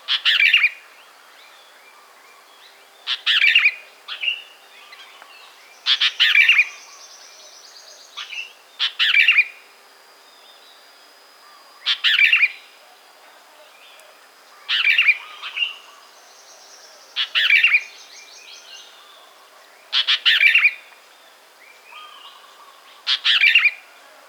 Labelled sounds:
Sooty-headed Bulbul (Pycnonotus aurigaster)